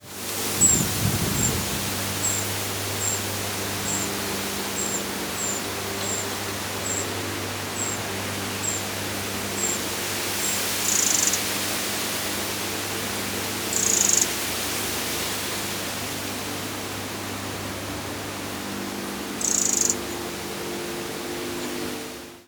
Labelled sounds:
Eurasian Wren (Troglodytes troglodytes)
- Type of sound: begging call, call
- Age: adult, juvenile
- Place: Amsterdam, Amsterdam, Noord-Holland, Netherlands
- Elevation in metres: 0
- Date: 2020-07-01 14:35
- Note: Starts with begging calls, adult calls after 10 seconds. Quite a lot of wind noise. See also: XC571986